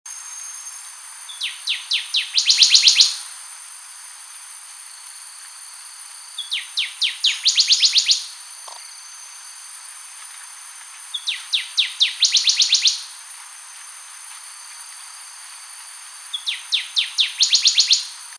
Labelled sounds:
Cinnamon Bracken Warbler (Bradypterus cinnamomeus)
- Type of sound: song
- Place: Ruhija, Bwindi Impenetrable Forest, Kisoro, Western Region, Uganda
- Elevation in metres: 2400
- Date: 2012-09-07 15:00
- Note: I think this Cinnamon Bracken Warbler however another bradypterus type warbler, possibly Evergreen Forest Warbler, was also seen in the same area. Neither bird were calling when seen - see the other two cuts from the same location. see XC113441 & XC113443